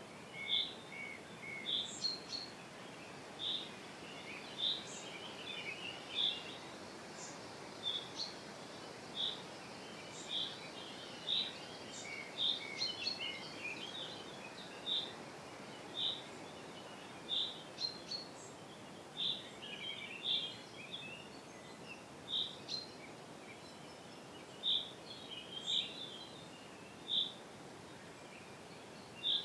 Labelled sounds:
Common Chaffinch (Fringilla coelebs)
- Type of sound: call